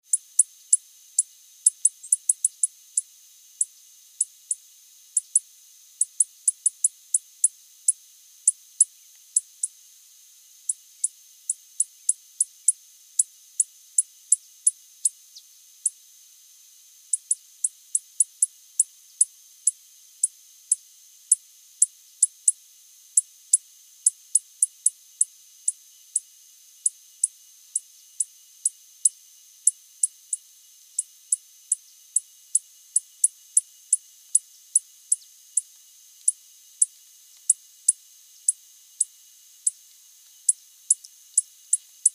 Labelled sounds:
Tucuman Mountain Finch (Poospiza baeri)
- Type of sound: call
- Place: El Infiernillo, Tafi del Valle, Tucuman, Argentina
- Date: 2005-03-25